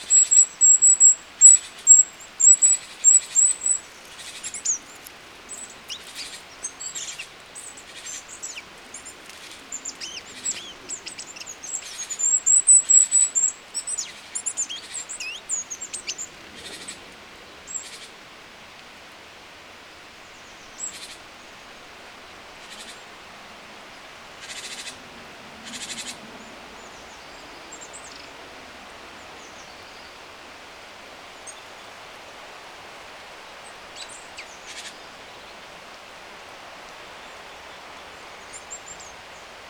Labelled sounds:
Goldcrest (Regulus regulus)